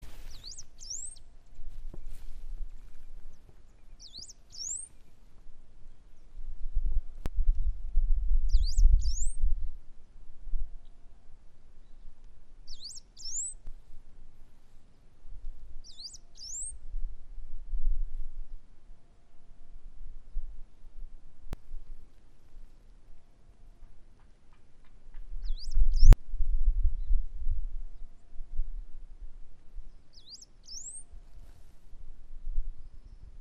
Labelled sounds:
Rufous-backed Inca Finch (Incaspiza personata)
- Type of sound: song
- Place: road to Huaylas, Ancash, Peru
- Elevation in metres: 2800
- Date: 2013-06-24 6:45